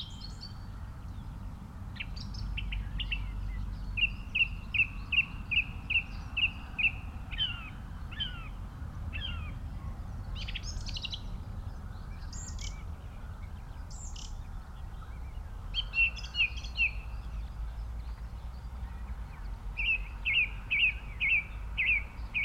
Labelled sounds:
Song Thrush (Turdus philomelos)
- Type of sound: song